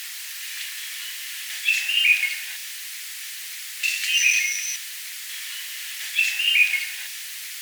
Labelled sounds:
Ashy Bulbul (Hemixos flavala)
- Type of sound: song
- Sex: male
- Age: adult
- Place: Tinsukia (near Digboi), Upper Assam Division, Assam, India
- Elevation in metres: 190
- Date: 2024-02-10 07:00